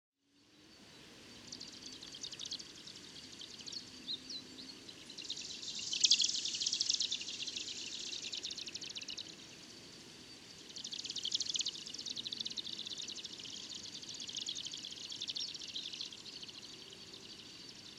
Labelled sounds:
Marsh Grassbird (Helopsaltes pryeri)